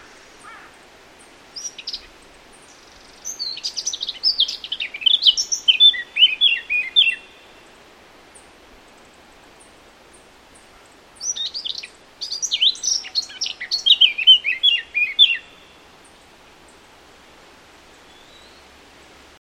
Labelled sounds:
Eurasian Blackcap (Sylvia atricapilla)
- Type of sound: song